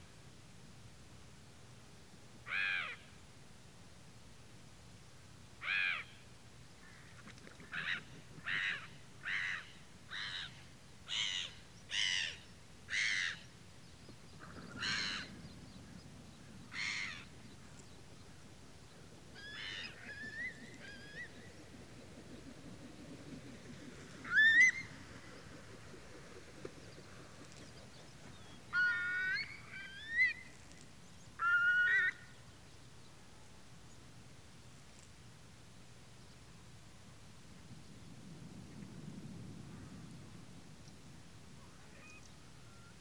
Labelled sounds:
Northern Raven (Corvus corax)
- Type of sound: call